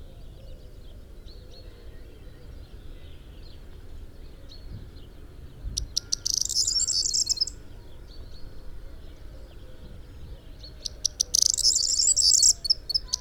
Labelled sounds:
Corn Bunting (Emberiza calandra)
- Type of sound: song